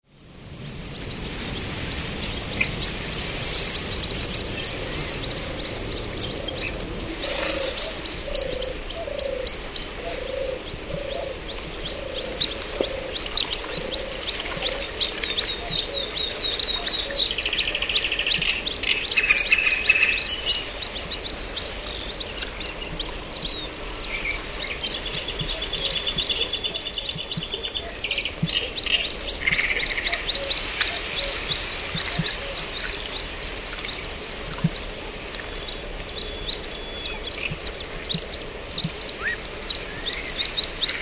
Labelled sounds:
Little Grebe (Tachybaptus ruficollis)
- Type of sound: begging call
- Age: juvenile
- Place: Concordia sulla Secchia, Provincia di Modena, Emilia-Romagna, Italy
- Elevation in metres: 10
- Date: 2017-06-21 10:42
- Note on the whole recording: Young at c. 12 days